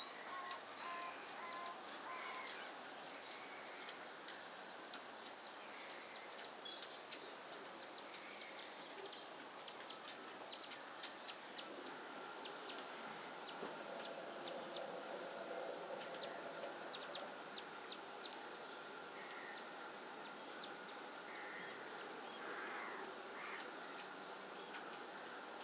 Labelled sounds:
Red Crossbill (Loxia curvirostra)
- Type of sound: call, flight call
- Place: Knott End-on-Sea, Fylde, Lancashire, England, United Kingdom
- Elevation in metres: 0
- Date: 2015-10-03
- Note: N6. Identification confirmed by Ralph Martin. Recorded using a Sony PCM-M10 digital audio recorder. Edited using Audacity; high pass filter